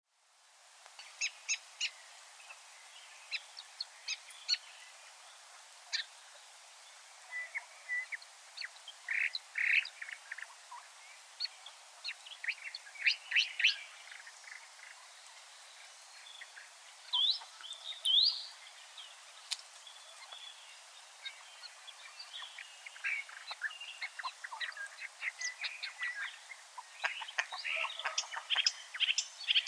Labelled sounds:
Marsh Warbler (Acrocephalus palustris)
- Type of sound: song
- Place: Lümanda vald, Saaremaa, Estonia
- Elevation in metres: 0
- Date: 2017-06-20 23:17
- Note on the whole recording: Moving around and sometimes irregular singing. In the first part it sometimes sounds like there are two singing. The Spotted Redshank at 06:32 and further is an imitation. Recorded from webcam Beaver (Kobras), Lümanda vald, Saaremaa, Estonia